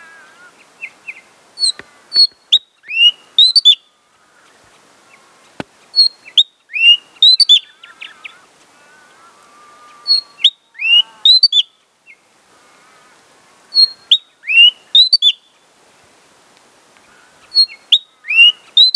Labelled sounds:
Western Bristlebird (Dasyornis longirostris)
- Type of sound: song